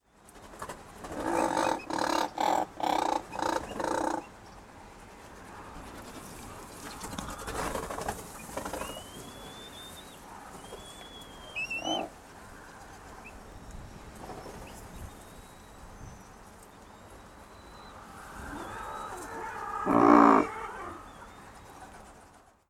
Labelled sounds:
Razorbill (Alca torda)
- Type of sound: begging call, call
- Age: adult, nestling
- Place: Bonden, Umeå kommun, Sweden
- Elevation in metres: -20
- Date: 2020-07-15 10:00